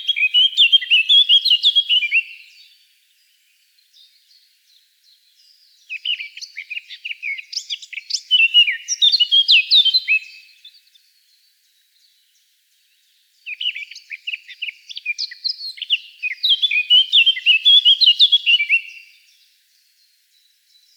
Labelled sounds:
Eurasian Blackcap (Sylvia atricapilla)
- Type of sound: song